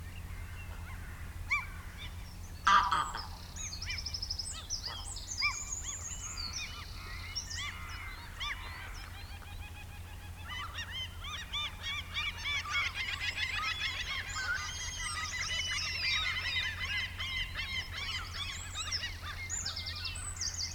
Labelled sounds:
Greylag Goose (Anser anser)
- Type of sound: call
- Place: Tobermory, Argyll and Bute, United Kingdom
- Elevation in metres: 0
- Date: 2015-04-17 06:41
- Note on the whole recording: Greylag goose calls soundscape ... not filtered ... open lavaliers on T bar ... time edited from longer recording ... background noise